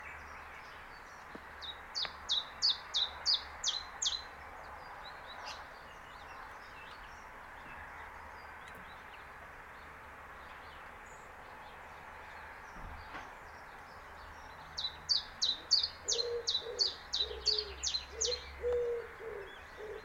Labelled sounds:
Common Chiffchaff (Phylloscopus collybita)
- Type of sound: song
- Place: Minnertsga, Waadhoeke, Friesland, Netherlands
- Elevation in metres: 0
- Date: 2022-04-05 07:00